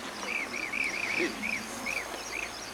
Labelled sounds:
Blue-cheeked Bee-eater (Merops persicus)
- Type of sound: call, flight call
- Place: Ar-Rawda, Shoonah Janoobiah District, Balqa Governorate, Jordan
- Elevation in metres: -160
- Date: 2023-04-04 17:15